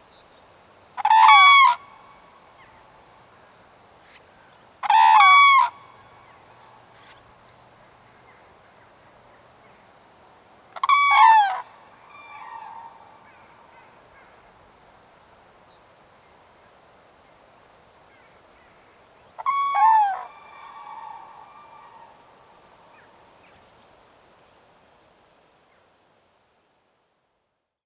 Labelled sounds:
Common Crane (Grus grus)